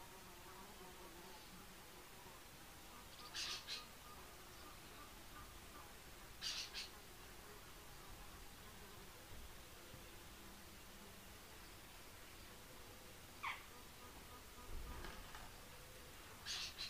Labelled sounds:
Lesser Kestrel (Falco naumanni)